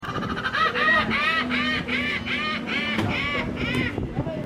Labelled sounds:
Lava Gull (Leucophaeus fuliginosus)
- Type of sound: call
- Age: adult
- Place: Muelle de Pescadores Puerto Ayora Galápagos, Ecuador
- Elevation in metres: 10
- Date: 2015-12-02 17:00